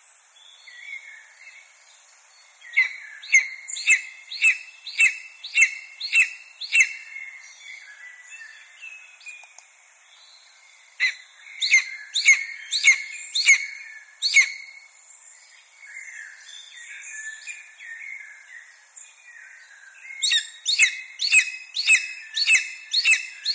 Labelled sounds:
Lesser Spotted Eagle (Clanga pomarina)
- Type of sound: call